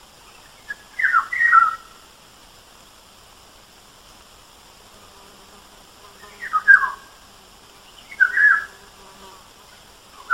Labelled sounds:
Eurasian Golden Oriole (Oriolus oriolus)
- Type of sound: song